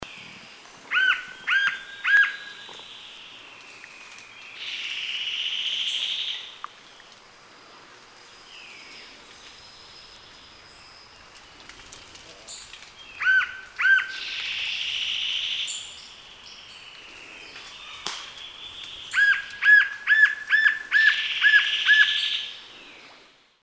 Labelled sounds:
Black-crested Antshrike (Sakesphorus canadensis)
- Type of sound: Call
- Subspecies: loretoyacuensis
- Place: Anavilhanas Archipelago, Brazil
- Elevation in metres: 16
- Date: 2001-07-03 09:19
- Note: Edge of flooded igapó forest. Natural calls by male